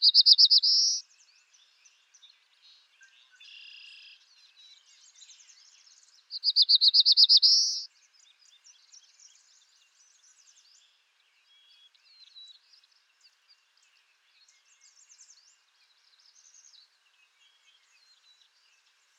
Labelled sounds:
Black-throated Blue Warbler (Setophaga caerulescens)
- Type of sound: song